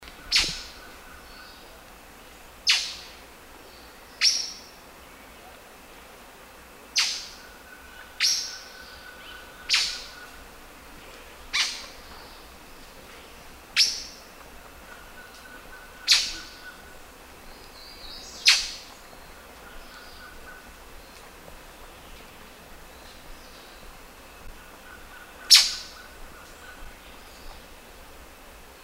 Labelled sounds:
Black-headed Saltator (Saltator atriceps)
- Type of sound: call
- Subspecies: raptor
- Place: Tikal National Park, entrance road, Peten, Guatemala
- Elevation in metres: 240
- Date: 2013-03-10 10:00
- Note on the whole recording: Bird in the canopy next to the road